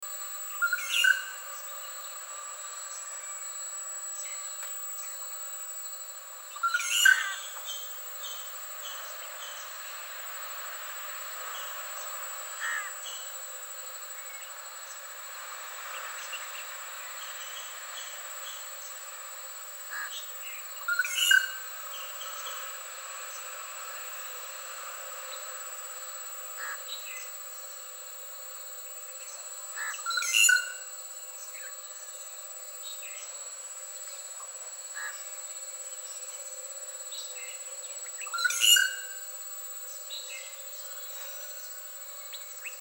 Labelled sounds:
Rufous Treepie (Dendrocitta vagabunda)
- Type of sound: call, song
- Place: Aldona, North Goa, Goa, India
- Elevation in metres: 07
- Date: 2013-07-28 08:20